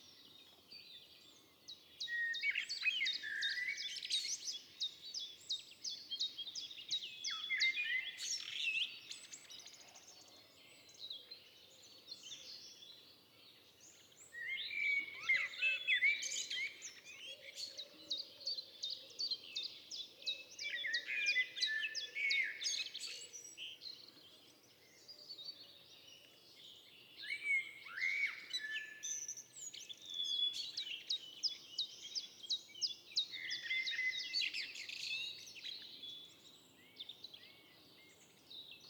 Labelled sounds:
Common Blackbird (Turdus merula)
- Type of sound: song